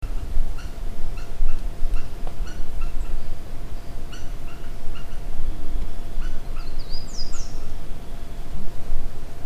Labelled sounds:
Spot-winged Wood Quail (Odontophorus capueira)
- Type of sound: call
- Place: Intervales State Park, Guapiara, São Paulo State, Brazil
- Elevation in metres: 850
- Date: 2016-06-14 08:51